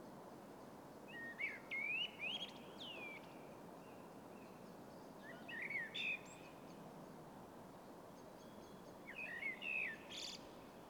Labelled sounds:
Common Blackbird (Turdus merula)
- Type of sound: song